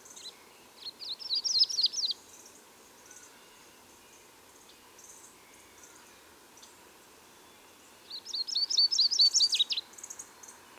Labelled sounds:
Myrtle Warbler (Setophaga coronata)